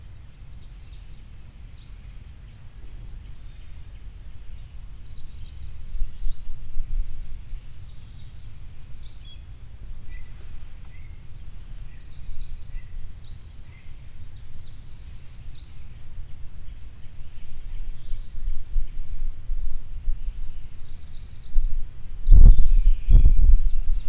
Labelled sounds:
Northern Parula (Setophaga americana)
- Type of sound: song
- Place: Andersonville, Anderson County, Tennessee, United States
- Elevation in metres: 300
- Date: 2019-04-13 11:30
- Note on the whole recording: Type B-1 song (Stephenson and Whittle) Compare with XC137550